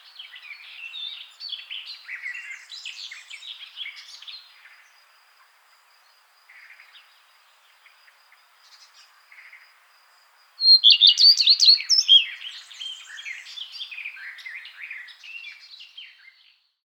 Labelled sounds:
Common Redstart (Phoenicurus phoenicurus)
- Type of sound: song